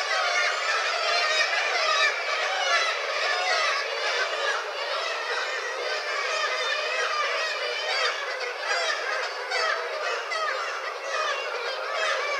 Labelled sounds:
Black-legged Kittiwake (Rissa tridactyla)